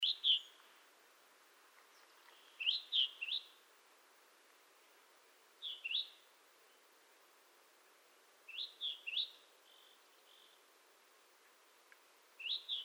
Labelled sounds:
Olive Warbler (Peucedramus taeniatus)
- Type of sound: call, song
- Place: Crest Trail, Chiricahua Mountains, United States
- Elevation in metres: 2700
- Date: 2015-05-20 09:28